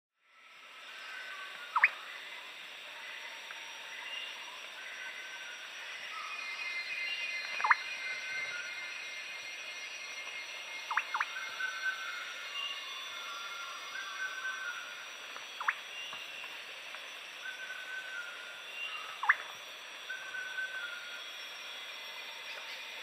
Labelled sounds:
Green Broadbill (Calyptomena viridis)
- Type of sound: call
- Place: Jenut Muda trail. Taman Negara, Pahang, Malaysia
- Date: 2014-05-30 10:00